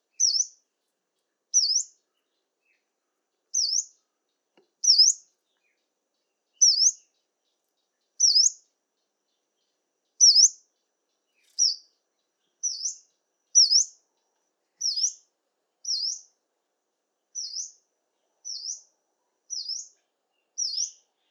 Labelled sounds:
Yellow-browed Warbler (Phylloscopus inornatus)
- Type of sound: call
- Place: Mai Po NR, Hong Kong, China
- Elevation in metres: 5
- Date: 2019-11-20 07:30